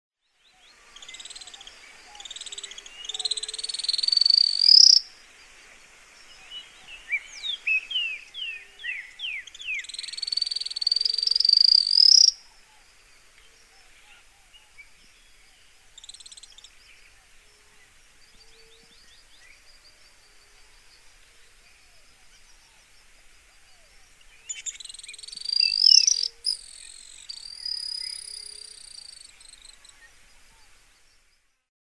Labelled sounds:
Slender-billed Inezia (Inezia tenuirostris)
- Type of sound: song
- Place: Foothills of Serrania de San Luis, Falcon, Venezuela
- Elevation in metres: 50
- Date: 1997-07-06 07:00
- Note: ID certainty 100%. (Archiv. tape 61 side A track 3 seq. A)